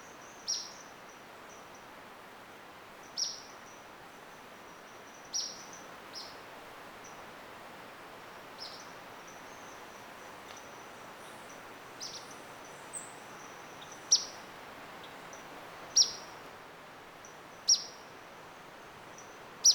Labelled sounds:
Ornate Flycatcher (Myiotriccus ornatus)
- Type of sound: song